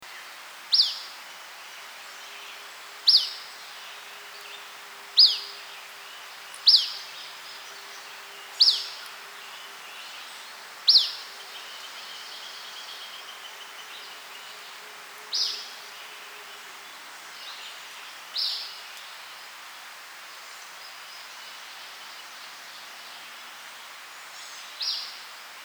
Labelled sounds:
Acadian Flycatcher (Empidonax virescens)
- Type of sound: call
- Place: Bee Tree Preserve, Baltimore County, Maryland, United States
- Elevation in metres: 200
- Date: 2016-06-01 08:11